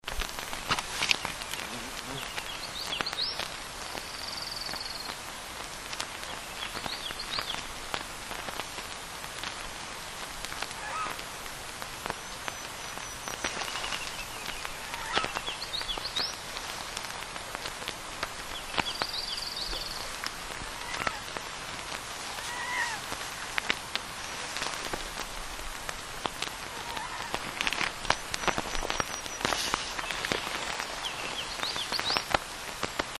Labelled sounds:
Ruby-crowned Kinglet (Corthylio calendula)